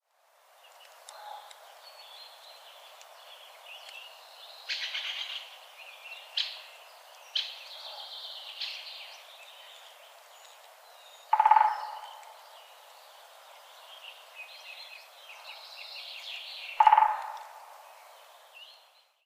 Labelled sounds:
Great Spotted Woodpecker (Dendrocopos major)
- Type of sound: call, drumming
- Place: Riesewohld, Dithmarschen, Schleswig-Holstein, Germany
- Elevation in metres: 30
- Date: 2011-05-08
- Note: In mixed dedicuous forest